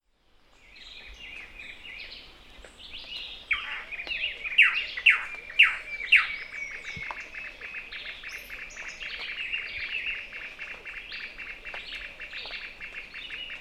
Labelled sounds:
Blue Manakin (Chiroxiphia caudata)
- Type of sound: call, song
- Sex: male
- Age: adult, juvenile
- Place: Parque Natural Augusto Rushi, São José dos Campos, SP, Brazil
- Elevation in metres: 750
- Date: 2020-09-21 10:30